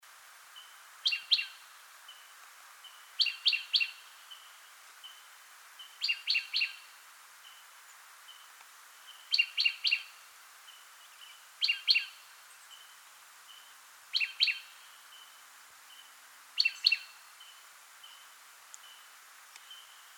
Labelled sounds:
Oak Titmouse (Baeolophus inornatus)
- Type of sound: call
- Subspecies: inornatus
- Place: Olancha Pass Trail, Inyo, California, United States
- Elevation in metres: 2200
- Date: 1995-05-19
- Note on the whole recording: kernensis of Grinnell & Miller, included in nominate by Cicero (1996); individual No 1 recorded today, 1st recording; looked like Oak (bill rather swollen; brownish cast to crest); vocalizations after some squeaking by me; intervals shortened after obvious break marks